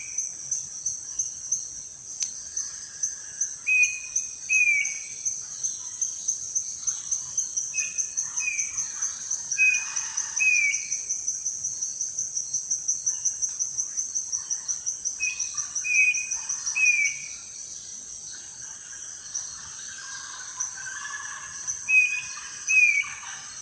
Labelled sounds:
Chestnut-backed Antbird (Poliocrania exsul)
- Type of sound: song